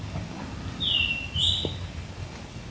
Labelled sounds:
Greenish Schiffornis (Schiffornis virescens)
- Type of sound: song
- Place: Estrada Caminho do Inperador (Rebio Tinguá), Duque de Caxias, Rio de Janeiro, Brazil
- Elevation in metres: 900
- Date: 2021-07-13 11:20